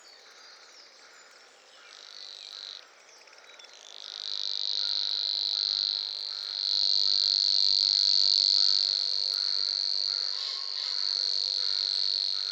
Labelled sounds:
Savi's Warbler (Locustella luscinioides)
- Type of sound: call, flight call, song
- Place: Gif-sur-Yvette, Essonne, Île-de-France, France
- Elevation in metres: 70
- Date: 2020-05-30 05:30